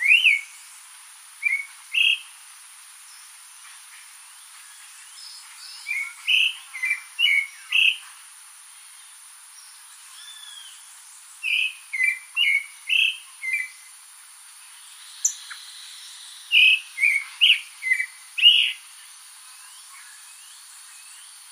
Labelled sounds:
Creamy-bellied Thrush (Turdus amaurochalinus)
- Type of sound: song